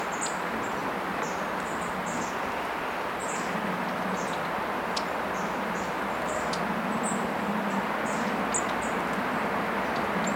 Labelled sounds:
Long-tailed Tit (Aegithalos caudatus)
- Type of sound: alarm call, call
- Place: Cork, County Cork, Ireland
- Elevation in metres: 10
- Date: 2017-12-01 12:00